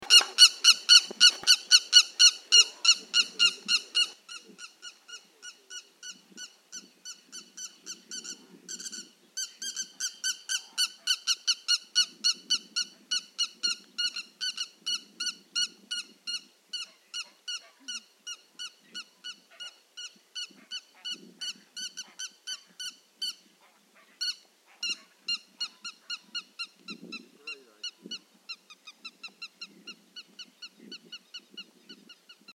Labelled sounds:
Grey-headed Lapwing (Vanellus cinereus)
- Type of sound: flight call
- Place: Xianghai Nature Reserve area, Baicheng Shi, Jilin Sheng, China
- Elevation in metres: 170
- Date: 2016-05-24 15:00